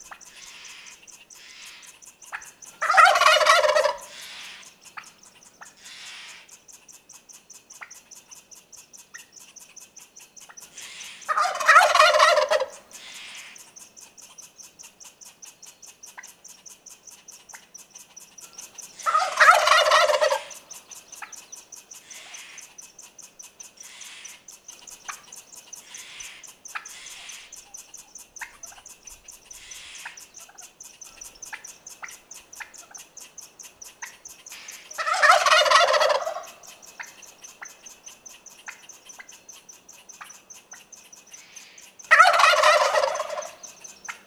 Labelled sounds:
Wild Turkey (Meleagris gallopavo)